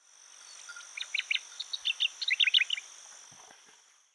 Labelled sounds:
Striated Grassbird (Megalurus palustris)
- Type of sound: song
- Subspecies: toklao
- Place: Muang Nan Highlands (Buffalo farm area), Luang Prabang, Laos
- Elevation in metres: 1700
- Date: 2022-04-30 16:40